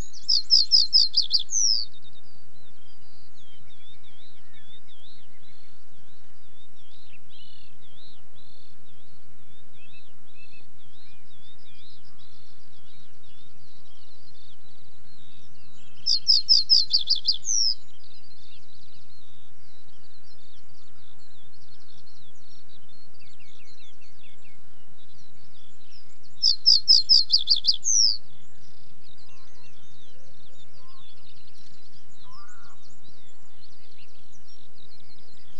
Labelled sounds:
Common Reed Bunting (Emberiza schoeniclus)
- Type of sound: song